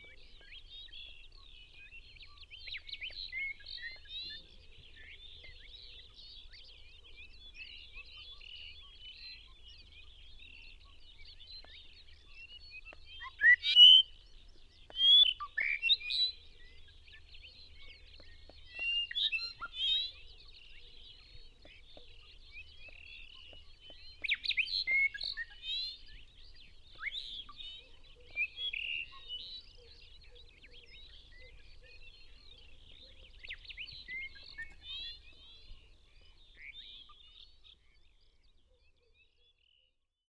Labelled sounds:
Dupont's Lark (Chersophilus duponti)
- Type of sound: song